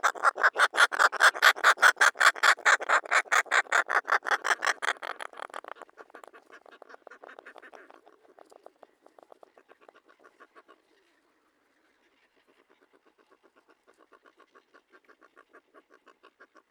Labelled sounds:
Antarctic Petrel (Thalassoica antarctica)